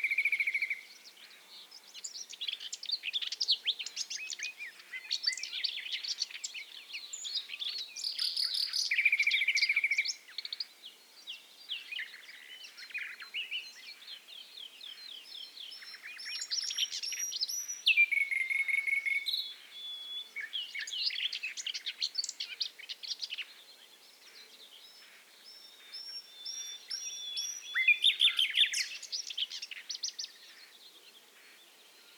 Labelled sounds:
Common Nightingale (Luscinia megarhynchos)
- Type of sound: song